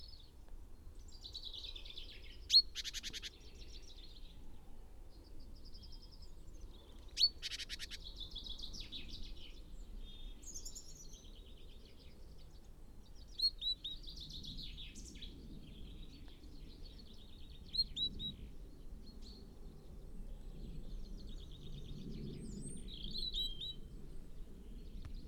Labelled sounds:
Great Tit (Parus major)
- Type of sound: call
- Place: Ryedale District (near West Lutton), North Yorkshire, England, United Kingdom
- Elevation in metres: 100
- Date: 2015-02-14 08:08